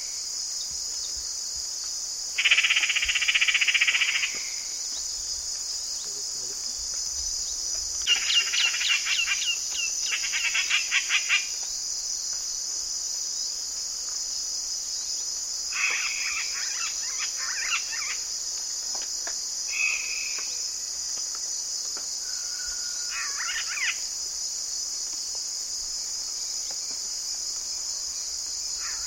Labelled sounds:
Moluccan Cuckooshrike (Coracina atriceps)